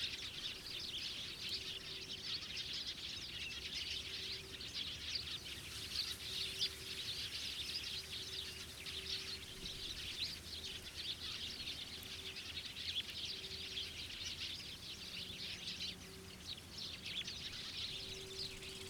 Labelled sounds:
Eurasian Tree Sparrow (Passer montanus)
- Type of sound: call